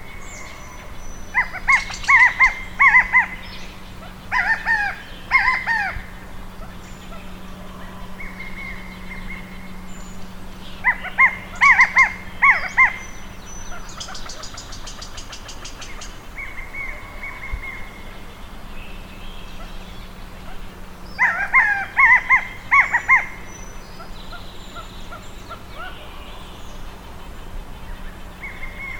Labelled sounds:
California Quail (Callipepla californica)